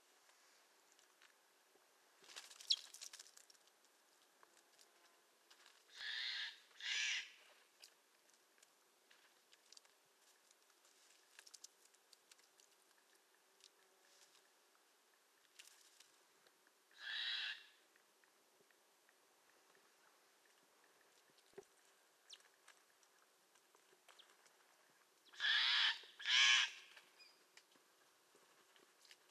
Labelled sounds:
Steller's Jay (Cyanocitta stelleri)
- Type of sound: call